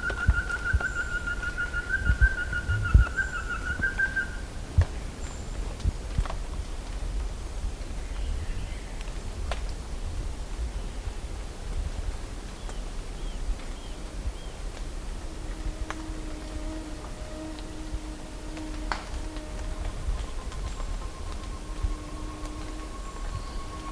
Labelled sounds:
Cryptic Antthrush (Chamaeza meruloides)
- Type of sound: song